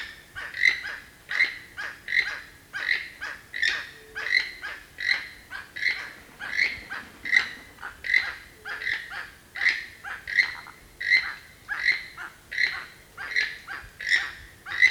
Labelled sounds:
Keel-billed Toucan (Ramphastos sulfuratus)
- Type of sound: song